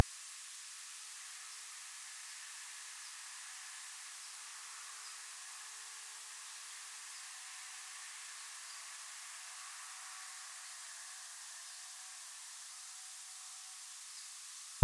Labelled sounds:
Western Yellow Wagtail (Motacilla flava)
- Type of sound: flight call
- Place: Maarn, Utrechtse Heuvelrug, Utrecht, Netherlands
- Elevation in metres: 10
- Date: 2018-08-29 03:00